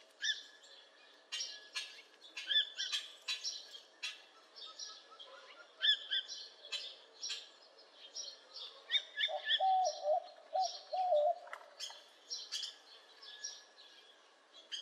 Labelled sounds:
Great-tailed Grackle (Quiscalus mexicanus)